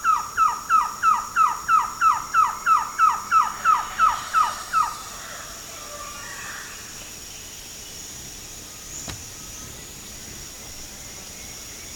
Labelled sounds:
Green-backed Trogon (Trogon viridis)